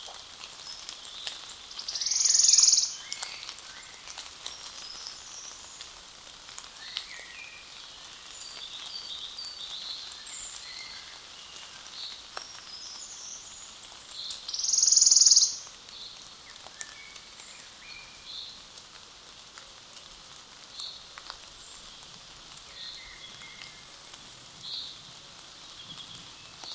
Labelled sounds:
Wood Warbler (Phylloscopus sibilatrix)
- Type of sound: song